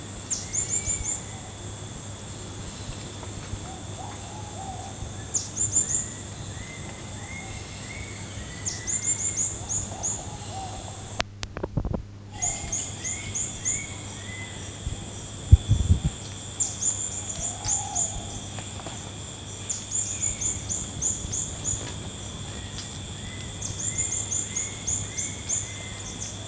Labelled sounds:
White-chinned Sapphire (Chlorestes cyanus)
- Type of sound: call
- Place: Cocha Cashu Biological Station, Manu National Park, Peru
- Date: 2001-09-21
- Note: Series of songs by male at regular song perch. Habitat: Evergreen lowland forest, Flood plain forest. Ref: CC9A100